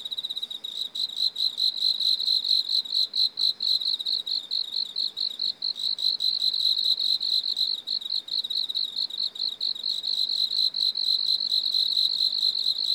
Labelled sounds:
Japanese burrowing cricket (Velarifictorus micado)
- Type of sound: calling song